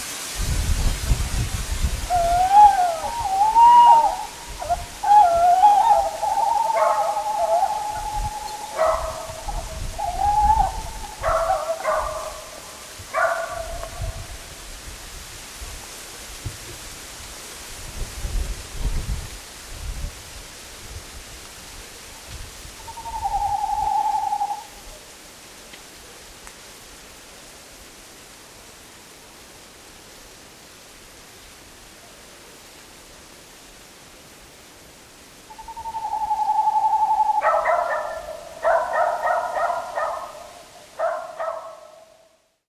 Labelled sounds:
Tawny Owl (Strix aluco)